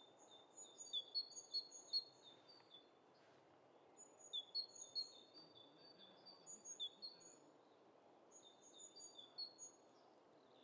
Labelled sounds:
Great Tit (Parus major)
- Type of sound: song